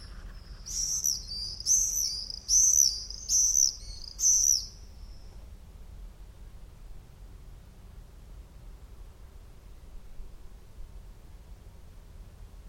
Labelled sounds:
Common Swift (Apus apus)
- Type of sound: song